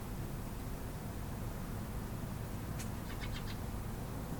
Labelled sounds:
Fieldfare (Turdus pilaris)
- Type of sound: nocturnal flight call
- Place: Great Britain (near Alfreton), Derbyshire, England, United Kingdom
- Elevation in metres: 140
- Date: 2020-11-10 00:26